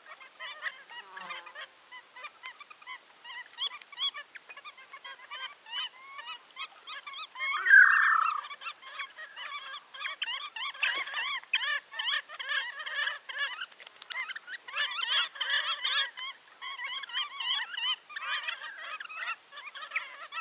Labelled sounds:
Hooded Grebe (Podiceps gallardoi)